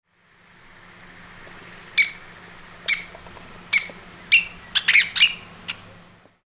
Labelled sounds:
Masked Water Tyrant (Fluvicola nengeta)
- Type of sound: canto
- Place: PARNA Pau Brasil, Porto Seguro-BA, Bahia, Brazil
- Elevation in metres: 100
- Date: 2017-07-01 06:20
- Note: remarks:2 indivíduos visualizados; habitat:Mata Atlântica - baixada; recorder:Sony PCM-M10; microphone:Sennheiser ME-066; volume setting:6.; weather:Ensolarado